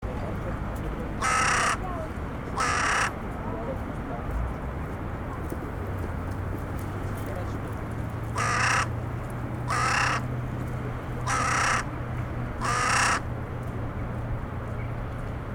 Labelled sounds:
Hooded Crow (Corvus cornix)
- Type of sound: call
- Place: Cheboksary, gorod Cheboksary, Chuvashia, Russian Federation
- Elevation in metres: 150
- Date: 2013-11-12 11:30